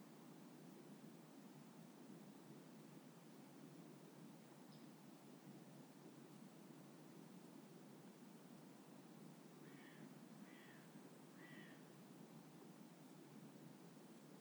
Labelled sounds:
Carrion Crow (Corvus corone)
- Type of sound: call